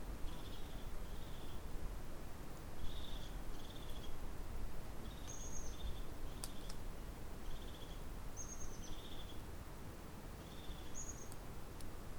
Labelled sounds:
European Crested Tit (Lophophanes cristatus)
- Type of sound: song
- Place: Slovakia Pod grúne - Volovec, Slovakia
- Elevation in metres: 1180
- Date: 2012-05-10